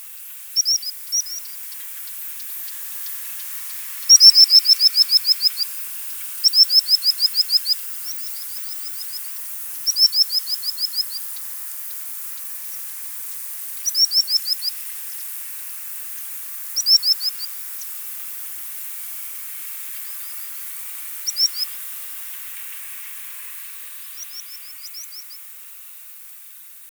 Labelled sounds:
Common Sandpiper (Actitis hypoleucos)
- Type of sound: flight call
- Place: Kiesgrube Thaining, near Thaining/Issing, Landsberg am Lech, Oberbayern, Bayern, Germany
- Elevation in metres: 700
- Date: 2021-09-10 19:50